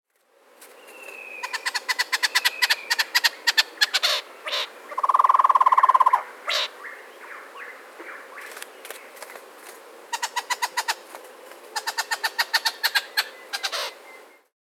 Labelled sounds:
Yellow-throated Honeyeater (Nesoptilotis flavicollis)
- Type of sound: call, song
- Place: Lune River, Huon Valley Council, Tasmania, Australia
- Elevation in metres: 50
- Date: 2020-11-17 11:00